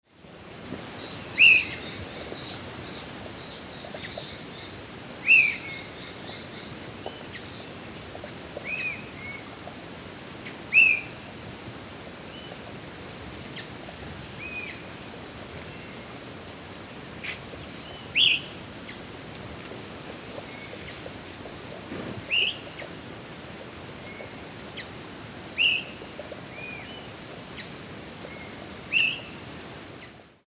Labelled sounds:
Chilean Elaenia (Elaenia chilensis)
- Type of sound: call
- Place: Jujuy: PN Calilegua, Argentina
- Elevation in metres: 1500
- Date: 2000-01-31 13:00
- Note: Tape ref. (A 360-377)